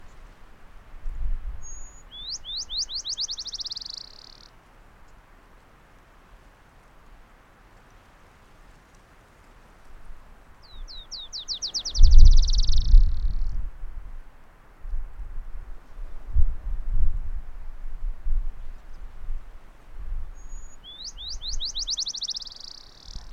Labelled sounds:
Black-chinned Sparrow (Spizella atrogularis)
- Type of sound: song
- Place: Pine Mountain Fire Rd, Marin County, California, United States
- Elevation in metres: 360
- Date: 2017-05-06 07:00